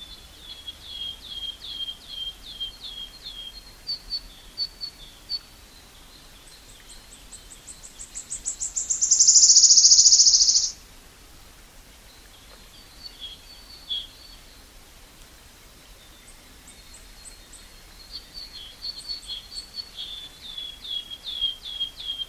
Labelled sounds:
Wood Warbler (Phylloscopus sibilatrix)